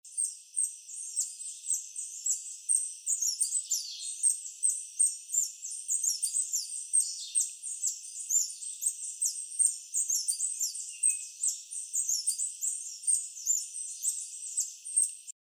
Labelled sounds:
Stripe-throated Hermit (Phaethornis striigularis)
- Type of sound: song
- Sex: male
- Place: Marqués de Comillas, Chiapas, Mexico
- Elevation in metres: 170
- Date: 2016-03-15 09:30